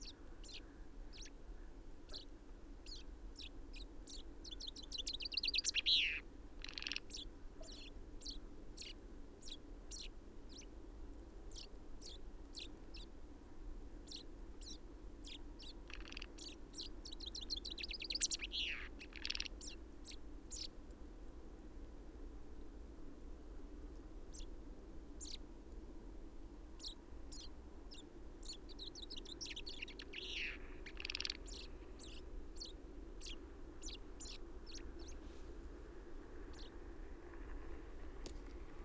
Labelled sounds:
Common Chaffinch (Fringilla coelebs)